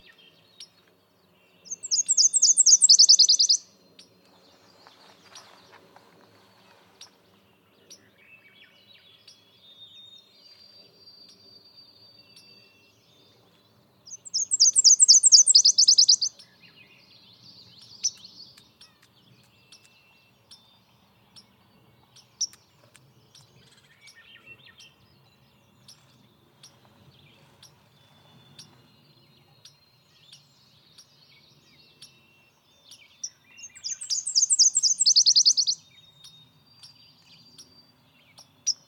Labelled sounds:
Nashville Warbler (Leiothlypis ruficapilla)
- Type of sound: song
- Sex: male
- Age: adult
- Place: Scott Bog Road, Coos Co., New Hampshire, United States
- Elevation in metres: 600
- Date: 2021-06-18 05:00